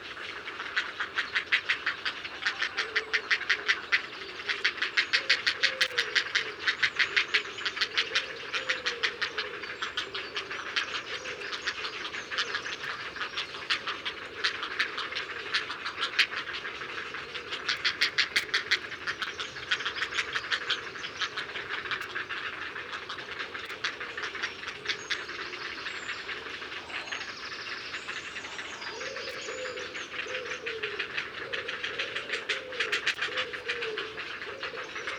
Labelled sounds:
Grey Heron (Ardea cinerea)
- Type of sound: call